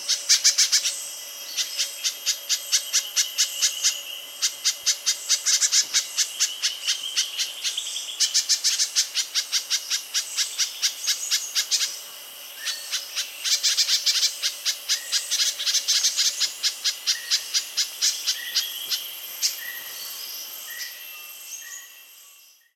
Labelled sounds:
Little Spiderhunter (Arachnothera longirostra)